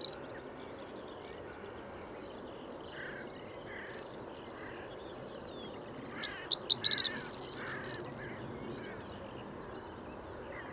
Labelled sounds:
Corn Bunting (Emberiza calandra)
- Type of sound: song